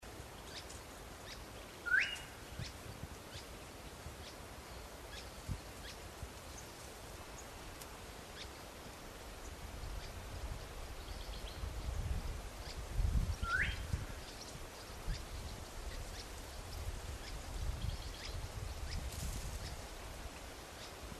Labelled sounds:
Pale-browed Tinamou (Crypturellus transfasciatus)
- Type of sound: song
- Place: Parque Nacional Machalilla, Manabí, Ecuador
- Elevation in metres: 70
- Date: 2013-07-11 11:00
- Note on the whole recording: A single bird singing inside of a Acacia forest